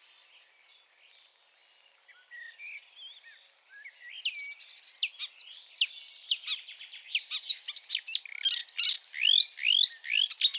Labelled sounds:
Marsh Warbler (Acrocephalus palustris)
- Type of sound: song